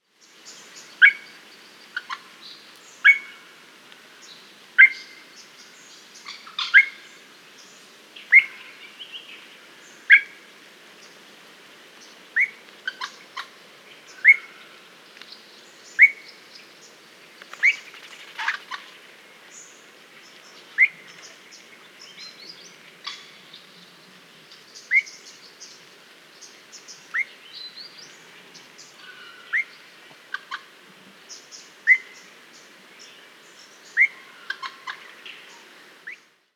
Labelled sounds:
Western Wattlebird (Anthochaera lunulata)
- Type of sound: call
- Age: juvenile
- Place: Tomingley Rd, Dryandra Woodland, Western Australia, Australia
- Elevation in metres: 340
- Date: 2017-07-25 08:30